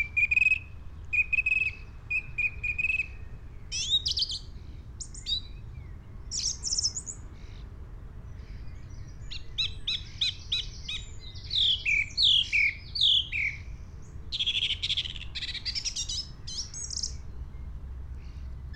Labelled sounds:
Song Thrush (Turdus philomelos)
- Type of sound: song